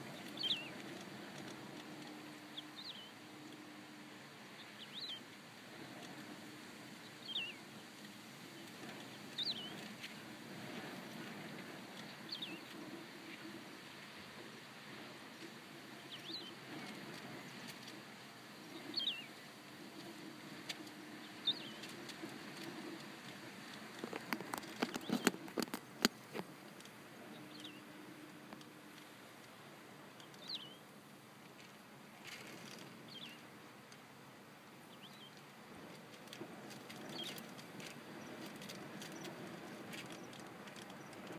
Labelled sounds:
Wedge-tailed Grass Finch (Emberizoides herbicola)
- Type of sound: song
- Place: Santa Cruz de la Sierra, Provincia de Ignacio Warnes, Santa Cruz, Bolivia
- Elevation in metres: 380
- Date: 2015-12-13 08:30